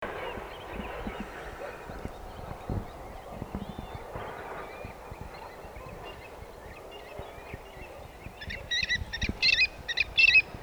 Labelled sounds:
Orange River Francolin (Scleroptila gutturalis)
- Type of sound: call
- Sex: male
- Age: adult
- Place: Grassland near Kloofeind, Bloemfontein, Free State, South Africa
- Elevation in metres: 1400
- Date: 2021-06-12 07:30